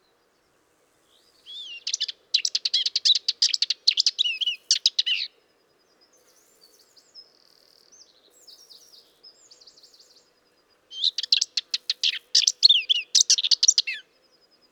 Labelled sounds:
Subalpine Warbler (Sylvia cantillans)
- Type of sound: song